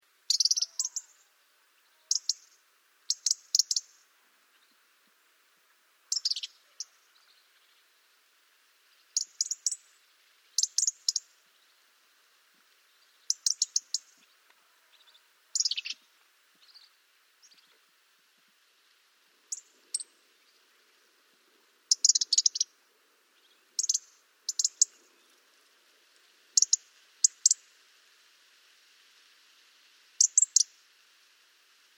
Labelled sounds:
European Robin (Erithacus rubecula)
- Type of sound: call
- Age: juvenile
- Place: Collet blanc, Ulldemolins, Priorat, Catalunya, Spain
- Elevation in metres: 750
- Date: 2014-08-23 08:52
- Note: Juvenile bird with spotted plumaje. Trying to sing hidden among the branches of a evergreen oak